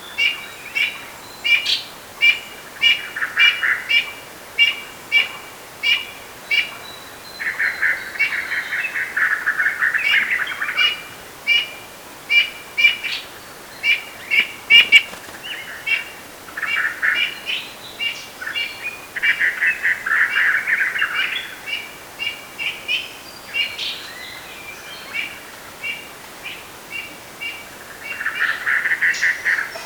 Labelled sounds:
Tanzanian Illadopsis (Illadopsis distans)
- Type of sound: call